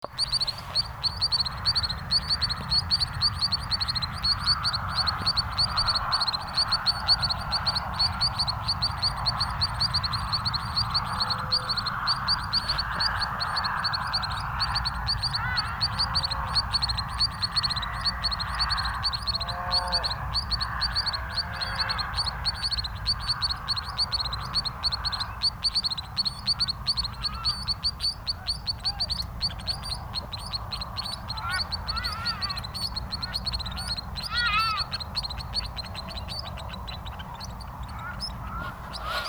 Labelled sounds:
Three-banded Plover (Charadrius tricollaris)
- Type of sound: call
- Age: adult
- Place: Rooidam, Ferreria road, Free State, South Africa
- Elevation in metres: 1400
- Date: 2020-05-09 07:30